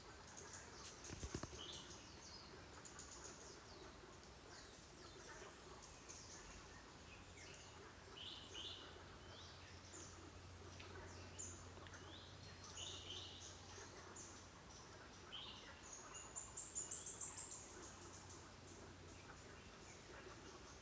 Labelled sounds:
Plain Flowerpecker (Dicaeum minullum)
- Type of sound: call, song
- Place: Panjia, Danzhou, Hainan, China
- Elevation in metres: 130
- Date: 2023-03-16 16:00